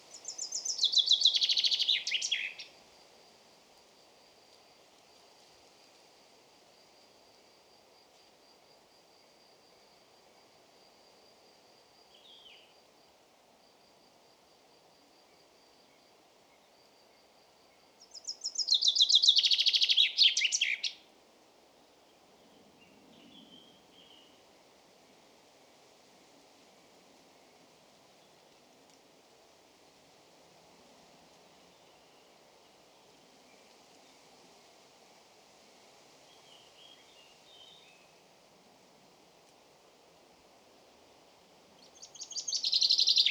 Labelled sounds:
Common Chaffinch (Fringilla coelebs)
- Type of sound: song